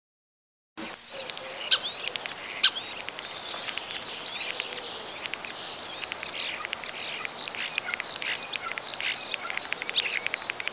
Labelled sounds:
Common Starling (Sturnus vulgaris)
- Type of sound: song